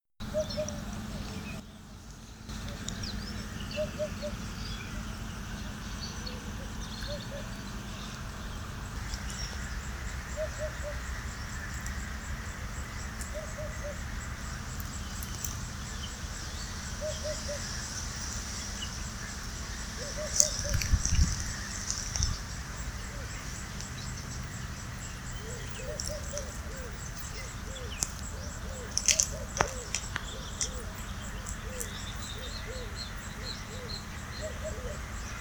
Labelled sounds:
Eurasian Hoopoe (Upupa epops)
- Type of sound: call, song
- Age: adult
- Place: University Campus, Maiduguri, Borno, Nigeria
- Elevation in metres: 340
- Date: 2020-10-26 10:30
- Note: Built environment with moderate tree cover and significant human activity. Bird was sitting on a power power line